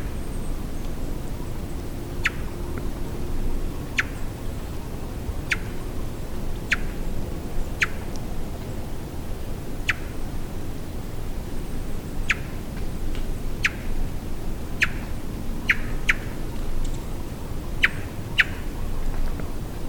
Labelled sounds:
Varied Thrush (Ixoreus naevius)
- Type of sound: call